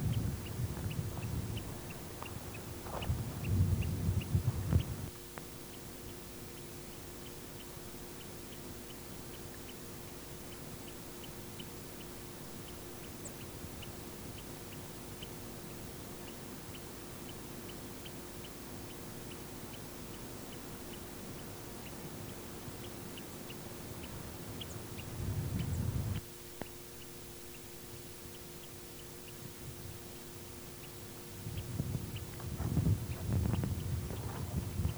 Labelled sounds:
Cordilleran Canastero (Asthenes modesta)
- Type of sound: call